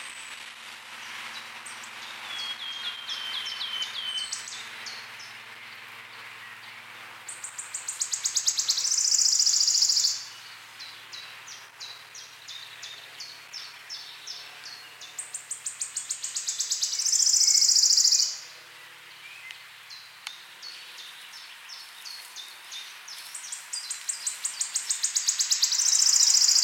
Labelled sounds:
Wood Warbler (Phylloscopus sibilatrix)